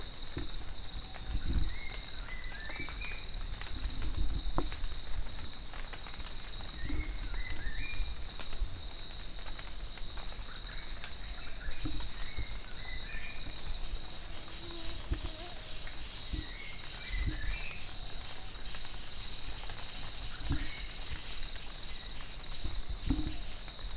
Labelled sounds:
Abbott's Babbler (Malacocincla abbotti)
- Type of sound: song
- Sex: male
- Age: adult
- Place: Protection forest, first point count on forest edge, Laos university demostration forest, Vientiane Prefecture, Laos
- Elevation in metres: 240
- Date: 2018-11-05 07:30
- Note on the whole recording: Maybe but not sure, same male as on previous recordings, but in this case closer